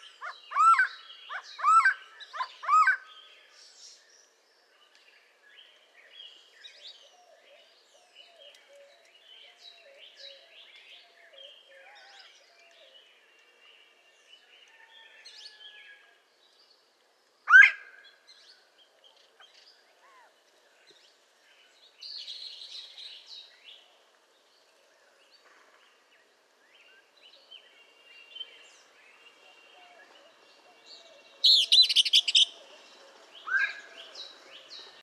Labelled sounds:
Elegant Quail (Callipepla douglasii)